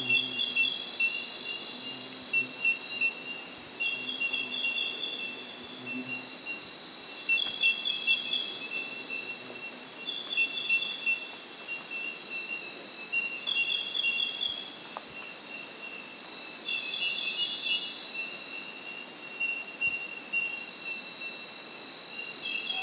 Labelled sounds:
Black-banded Owl (Strix huhula)
- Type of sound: call